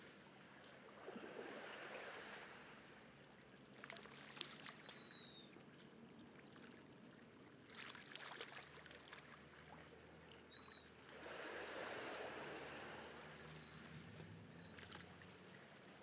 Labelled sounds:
Black Guillemot (Cepphus grylle)
- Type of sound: call, display
- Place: Wicklow, Wicklow, County Wicklow, Ireland
- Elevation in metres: 10
- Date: 2022-05-03 07:30